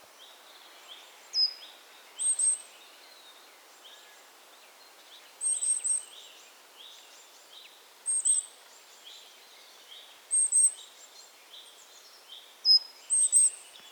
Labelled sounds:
Coal Tit (Periparus ater)
- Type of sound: call